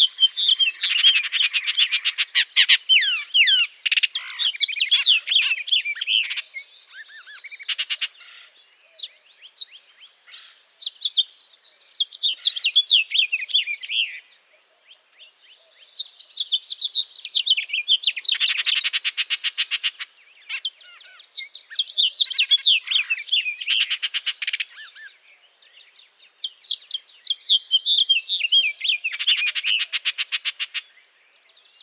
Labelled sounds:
Bullock's Oriole (Icterus bullockii)